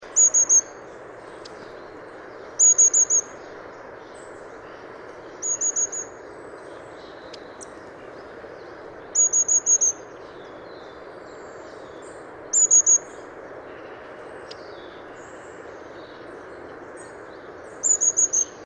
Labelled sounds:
Long-tailed Tit (Aegithalos caudatus)
- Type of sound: call
- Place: Riu Segre, Soses, Catalunya, Spain
- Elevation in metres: 140
- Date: 2010-11-07 9:37